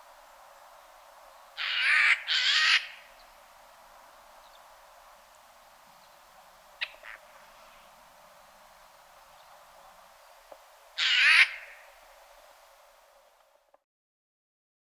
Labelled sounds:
Eurasian Jay (Garrulus glandarius)